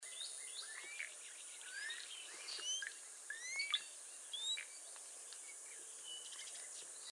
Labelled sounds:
Bronzed Cowbird (Molothrus aeneus)
- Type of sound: song
- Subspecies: loyei
- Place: Arroyo Uvalama, Álamos, Sonora, Mexico
- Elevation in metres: 400
- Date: 2018-07-19 07:22